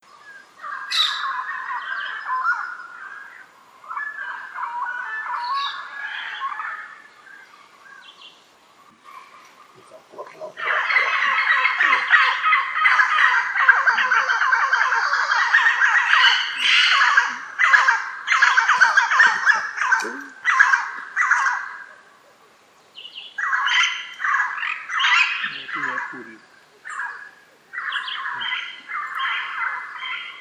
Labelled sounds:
Red-browed Amazon (Amazona rhodocorytha)
- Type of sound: song
- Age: adult
- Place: Reserva Natural da Vale - Linhares, Espirito Santo, Brazil
- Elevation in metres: 70
- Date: 2019-10-18 5:50